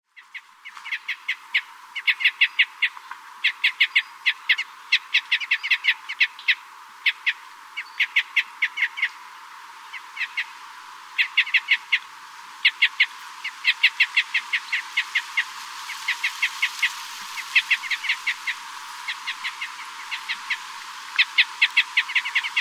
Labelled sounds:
Red Crossbill (Loxia curvirostra)
- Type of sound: call
- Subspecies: guillemardi
- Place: Troodos, Limassol, Cyprus
- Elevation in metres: 1500
- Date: 2013-08-30 16:58
- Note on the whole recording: Group of at least 5 birds calling from top of a pine tree in dry pine forest. Age and sex of the birds recorded unknown. Equipment used: Telinga Pro7 Stereo Dat Mic, Sound devices 702